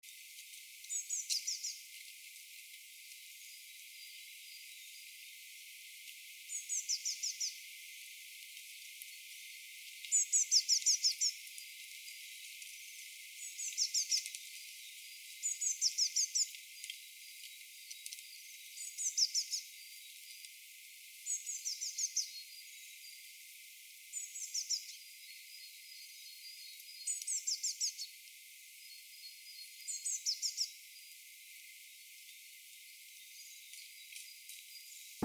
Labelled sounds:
Eurasian Blue Tit (Cyanistes caeruleus)
- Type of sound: song
- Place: Cheboksary, gorod Cheboksary, Республика Чувашская - Чувашия, Russian Federation
- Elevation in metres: 190
- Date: 2014-03-22 12:30